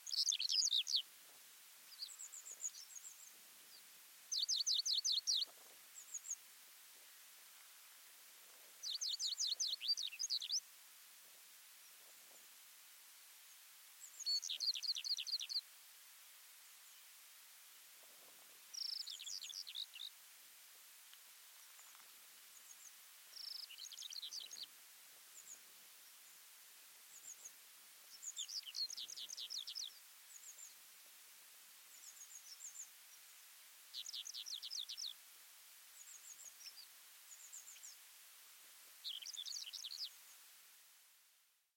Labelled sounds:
Asian Short-toed Lark (Alaudala cheleensis)
- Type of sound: song